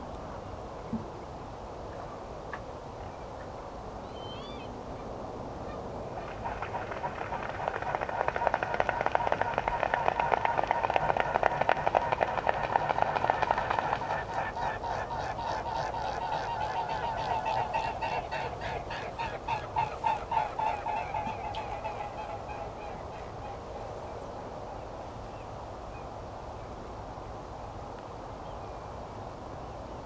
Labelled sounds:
Mute Swan (Cygnus olor)
- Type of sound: wing beats
- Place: 1st screen at Otmoor RSPB, Oxfordshire, England, United Kingdom
- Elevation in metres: 60
- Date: 2022-01-11 8:21
- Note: Two birds taking off from a pond, surrounded by a reedbed. No edits